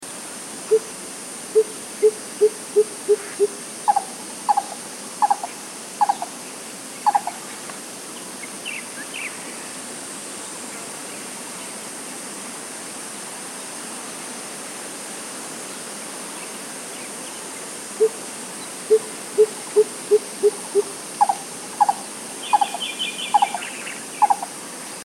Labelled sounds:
Lesser Coucal (Centropus bengalensis)
- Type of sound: call
- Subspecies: lignator
- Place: Wugu District, New Taipei City, Taiwan
- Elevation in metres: 150
- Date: 2012-06-05 11:02